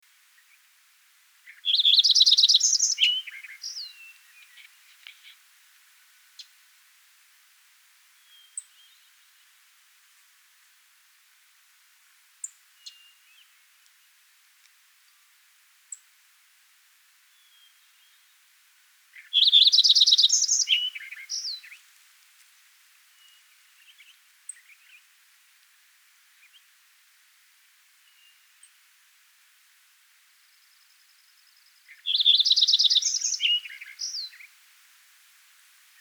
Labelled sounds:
Lincoln's Sparrow (Melospiza lincolnii)
- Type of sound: song
- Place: University of Colorado Alpine Research Station, United States
- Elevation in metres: 3400
- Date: 2014-07-19 09:07